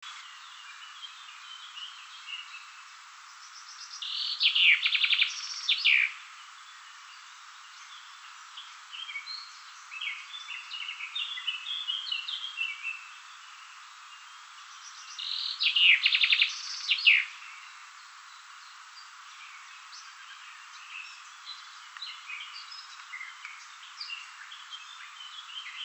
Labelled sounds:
Common Chaffinch (Fringilla coelebs)
- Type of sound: song
- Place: Augsburg, Augsburger Stadtwald, Haunstetter Geräumt -dohei, Germany
- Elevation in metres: 500
- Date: 2016-06-24 12:30